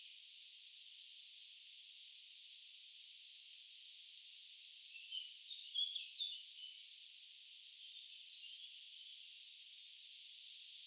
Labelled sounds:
European Robin (Erithacus rubecula)
- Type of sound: call